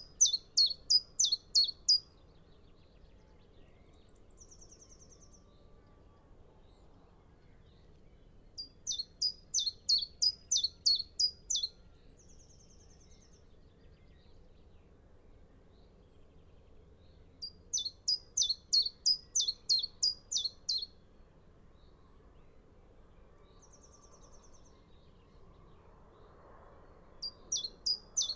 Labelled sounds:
Common Chiffchaff (Phylloscopus collybita)
- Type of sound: song